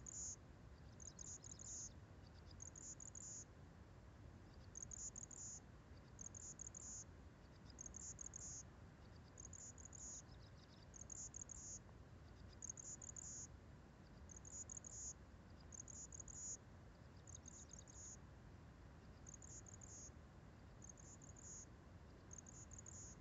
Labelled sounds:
West Himalayan Bush Warbler (Locustella kashmirensis)
- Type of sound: song